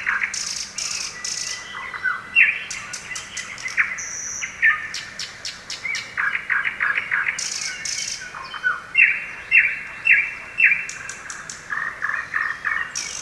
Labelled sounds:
Thrush Nightingale (Luscinia luscinia)
- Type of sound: song